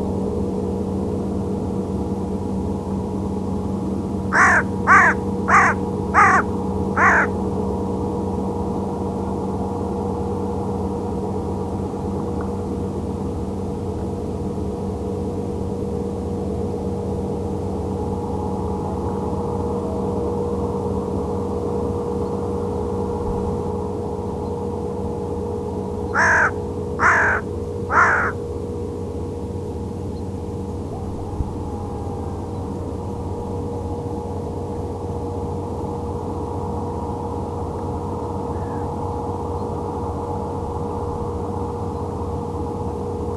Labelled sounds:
Hooded Crow (Corvus cornix)
- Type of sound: call